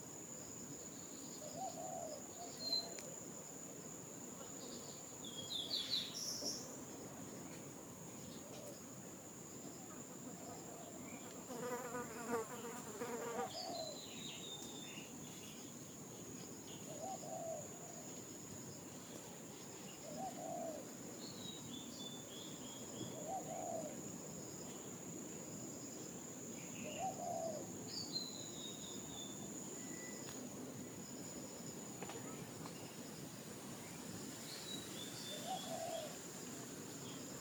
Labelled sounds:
Blue-and-white Flycatcher (Cyanoptila cyanomelana)
- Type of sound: song